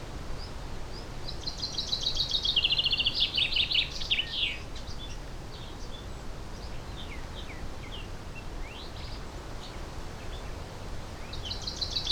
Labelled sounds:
Common Chaffinch (Fringilla coelebs)
- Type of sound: song